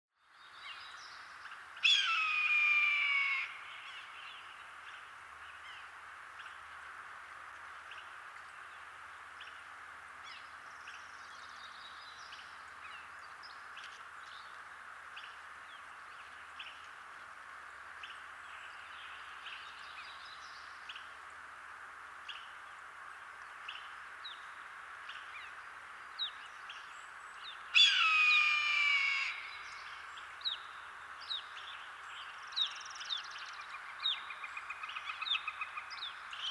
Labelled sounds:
Red-tailed Hawk (Buteo jamaicensis)
- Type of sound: call
- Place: Libby Dam area, Libby, Montana, United States
- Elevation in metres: 1000
- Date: 2011-06-03 08:18
- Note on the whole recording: in recently logged over opening in forest